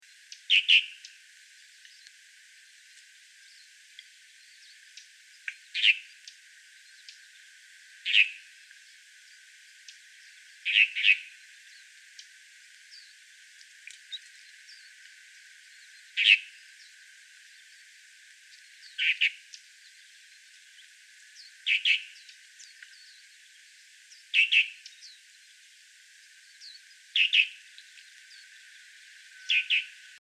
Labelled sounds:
Light-vented Bulbul (Pycnonotus sinensis)
- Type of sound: song
- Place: Xuan Thuy, Vietnam